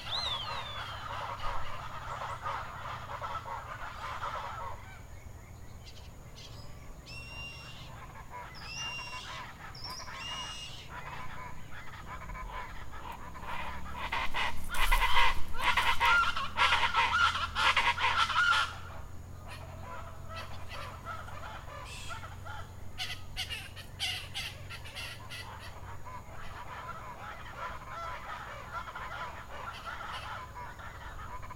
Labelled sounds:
Rufous-vented Chachalaca (Ortalis ruficauda)
- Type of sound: song